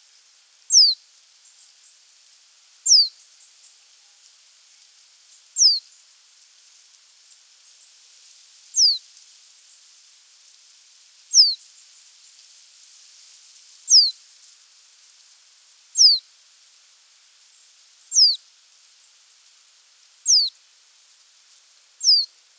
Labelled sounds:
Common Reed Bunting (Emberiza schoeniclus)
- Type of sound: call
- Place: Hochtaunuskreis (near Frankfurt am Main), Darmstadt, Hessen, Germany
- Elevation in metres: 110
- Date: 2022-10-26 14:45